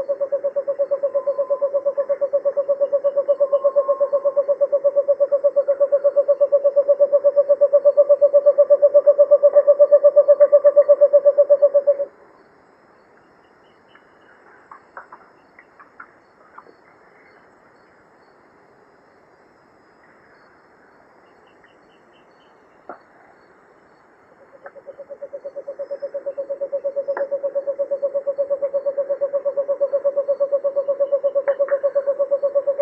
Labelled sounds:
Tawny-bellied Screech Owl (Megascops watsonii)
- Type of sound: song